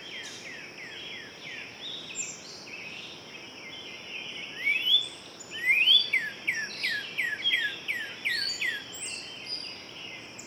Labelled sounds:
Northern Cardinal (Cardinalis cardinalis)
- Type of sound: song